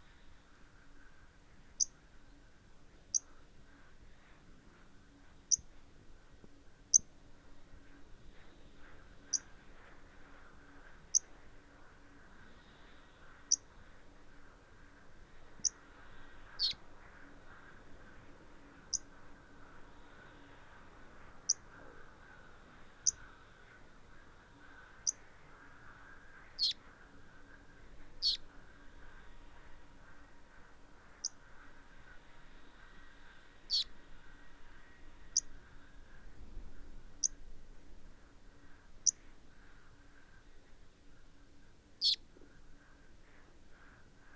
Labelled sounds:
Corn Bunting (Emberiza calandra)
- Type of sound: call